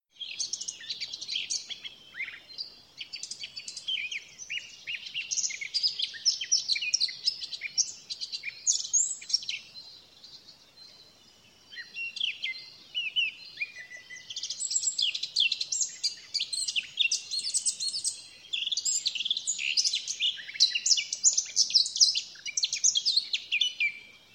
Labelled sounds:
Eurasian Blackcap (Sylvia atricapilla)
- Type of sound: imitation, song
- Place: Klakar, Općina Klakar, Brodsko-posavska županija, Croatia
- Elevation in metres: 90
- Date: 2021-06-04 09:00
- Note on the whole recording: Imitating: Turdus merula at various points such as 1:25, Erithacus rubecula for example at 2:17, Turdus philomelos at 0:10, Acrocephalus palustris? from 0:26, Unknown at 1:10